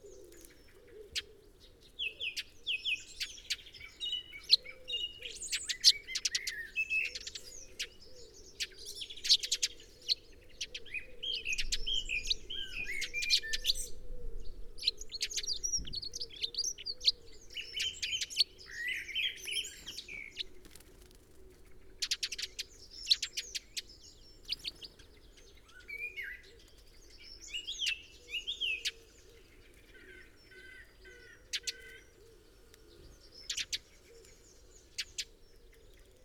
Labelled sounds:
Eurasian Tree Sparrow (Passer montanus)
- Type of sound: call